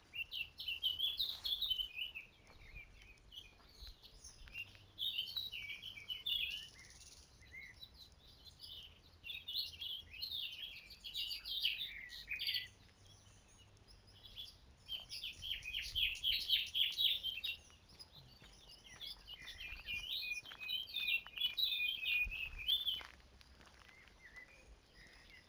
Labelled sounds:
Common Nightingale (Luscinia megarhynchos)
- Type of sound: song